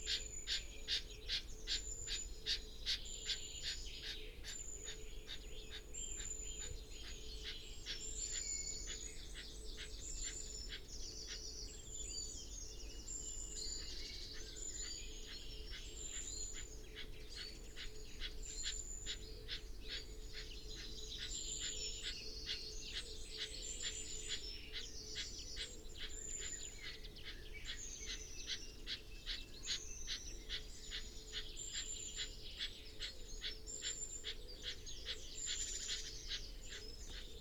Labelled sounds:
Red-legged Partridge (Alectoris rufa)
- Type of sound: call